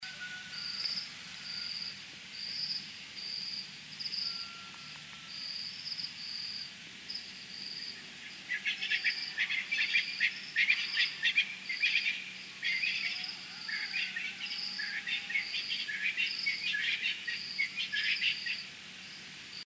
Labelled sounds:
Natal Spurfowl (Pternistis natalensis)
- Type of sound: call, song
- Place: Lusaka, Lusaka, Lusaka Province, Zambia
- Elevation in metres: 1300
- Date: 2019-10-13 04:30
- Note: Calling from the campground early morning. Sound like francolins. Id has been discussed and conclusion was Natal Spurfowl. see discussion